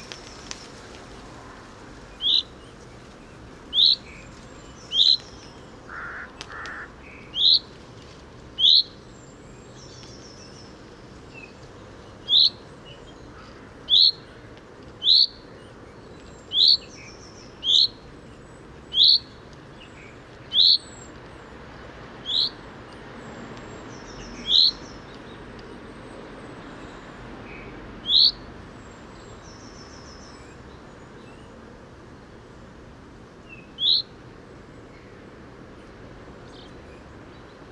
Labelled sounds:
Common Chaffinch (Fringilla coelebs)
- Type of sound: song